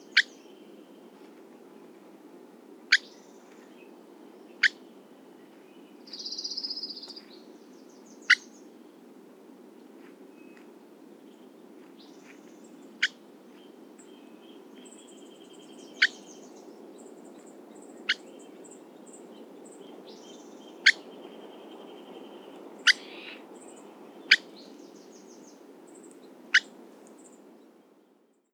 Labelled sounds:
California Thrasher (Toxostoma redivivum)
- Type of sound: call